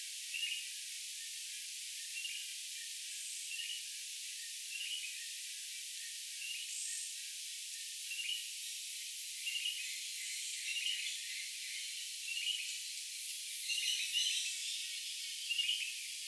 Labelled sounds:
Dapple-throat (Arcanator orostruthus)
- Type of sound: song
- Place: Suni camp, Chita Forest, southern Udzungwa Scarp, Tanzania
- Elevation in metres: 1502
- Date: 2019-07-13 18:43